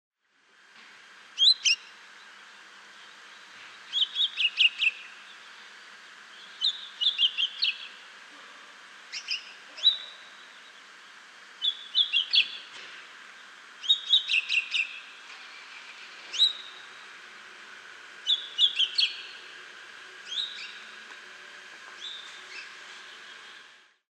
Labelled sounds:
Great Rosefinch (Carpodacus rubicilla)
- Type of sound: song
- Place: Qumalay area, Qinghai, China
- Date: 2019-07-16 05:50
- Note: Song pre-dawn. ID certainty 80%